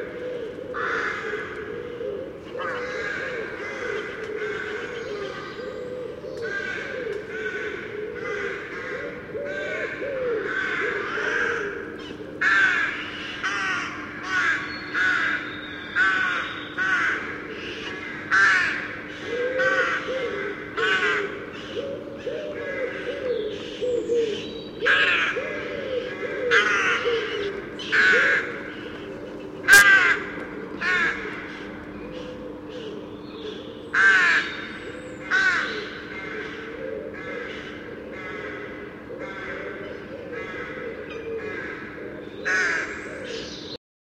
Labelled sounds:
Rook (Corvus frugilegus)